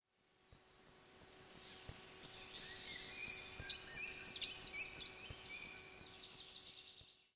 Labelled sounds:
Dunnock (Prunella modularis)
- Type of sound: song
- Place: Gmina Dubeninki (near Czarnowo Średnie), gołdapski, Warmińsko-Mazurskie, Poland
- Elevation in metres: 190
- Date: 2020-05-27 06:30